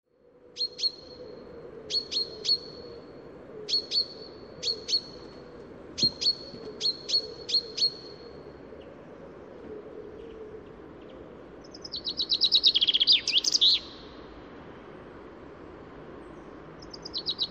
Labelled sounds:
Common Chaffinch (Fringilla coelebs)
- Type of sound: call, song
- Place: Collinistrasse, Mannheim, Germany
- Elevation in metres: 97
- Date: 2012-02-29 7:50
- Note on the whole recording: Plastic song of a male Chaffinch. Same individual as XC 96469. The isolated territory in an urban backyard where it is the only male chaffinch, may make the song development interesting.Bird seen. Recording equipment: Telinga Pro7 Stereo Dat Mic, Sound devices 702